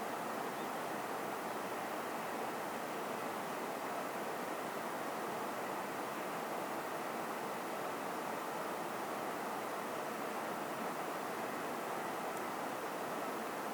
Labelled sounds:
Little Ringed Plover (Charadrius dubius)
- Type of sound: call, flight call, nocturnal flight call
- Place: Montpellier, Hérault, Occitanie, France
- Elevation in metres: 30
- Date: 2020-04-10 02:55